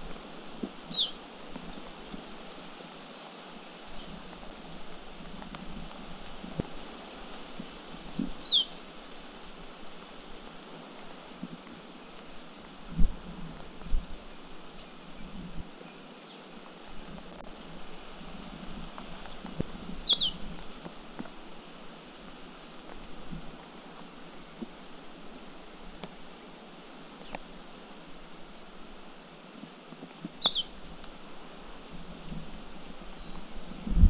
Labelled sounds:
Plumbeous Seedeater (Sporophila plumbea)
- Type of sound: song